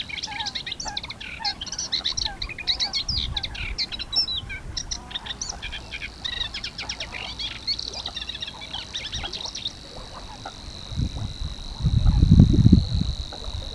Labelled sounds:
Moustached Warbler (Acrocephalus melanopogon)
- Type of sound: song